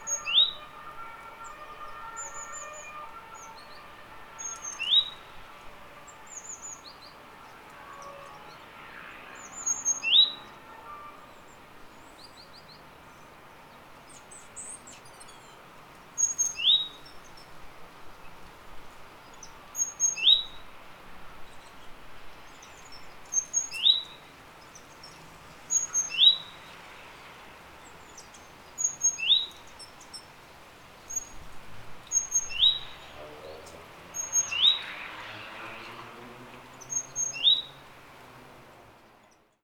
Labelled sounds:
Common Chiffchaff (Phylloscopus collybita)
- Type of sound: call